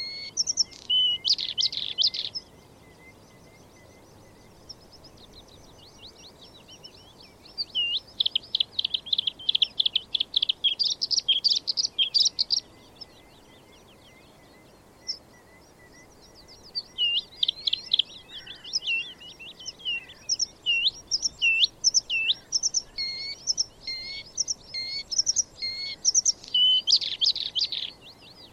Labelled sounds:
Bluethroat (Luscinia svecica)
- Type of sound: song